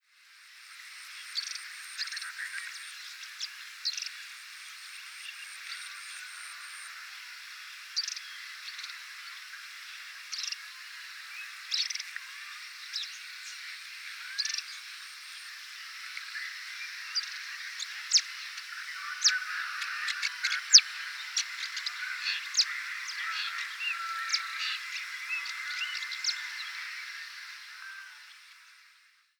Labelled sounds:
Grey-throated Martin (Riparia chinensis)
- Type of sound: flight call
- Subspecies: chinensis
- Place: Paraglide Landing (near Chapakot), Kaski, Gandaki Province, Nepal
- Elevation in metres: 800
- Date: 2023-11-01 13:51
- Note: Several birds along the river sandbars and flying overhead